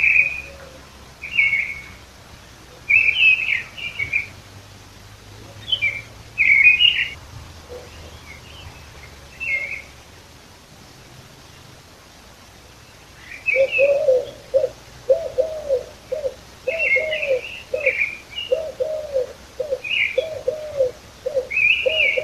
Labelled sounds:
Eurasian Collared Dove (Streptopelia decaocto)